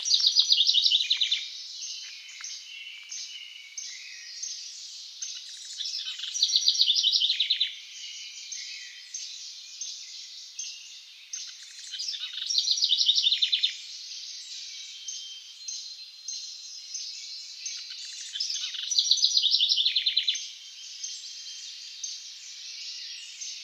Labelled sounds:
House Wren (Troglodytes aedon)
- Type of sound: song